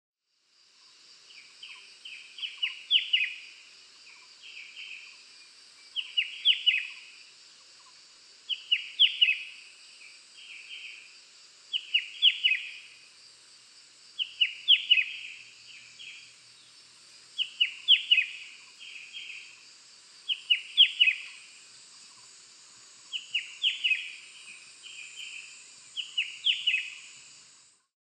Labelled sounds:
Blyth's Shrike-babbler (Pteruthius aeralatus)
- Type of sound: song
- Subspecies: cameranoi
- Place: Old road area. Fraser's Hill (Bukit Fraser), Pahang, Malaysia
- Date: 2014-05-27 16:00